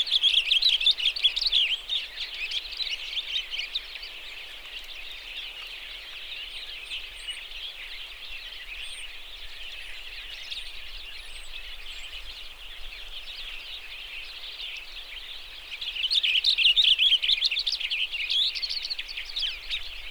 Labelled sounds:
Cassin's Finch (Haemorhous cassinii)